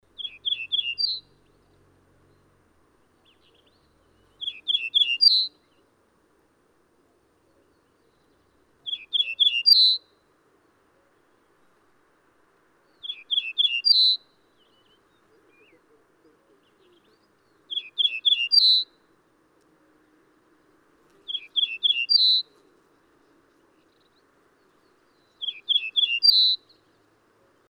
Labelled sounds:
Ortolan Bunting (Emberiza hortulana)
- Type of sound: song
- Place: near Tsetserleg, Mongolia
- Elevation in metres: 2100
- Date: 2013-06-05 20:09